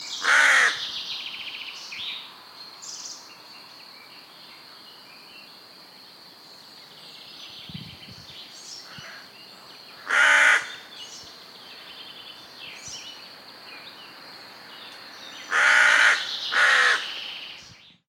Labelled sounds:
Carrion Crow (Corvus corone)
- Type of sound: call
- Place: Gampelen, Erlach, Bern, Switzerland
- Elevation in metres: 440
- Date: 2018-05-21 10:00